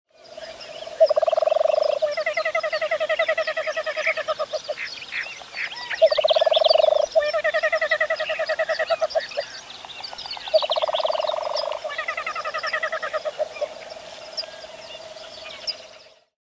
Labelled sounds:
Lesser Nighthawk (Chordeiles acutipennis)
- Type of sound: flight call
- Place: Proctor Valley Rd, San Diego County, California, United States
- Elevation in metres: 170
- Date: 2020-04-28 05:21
- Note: pair flying together in low flight